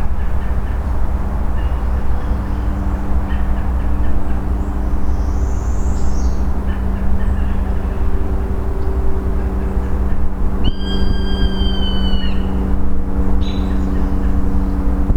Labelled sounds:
Short-tailed Hawk (Buteo brachyurus)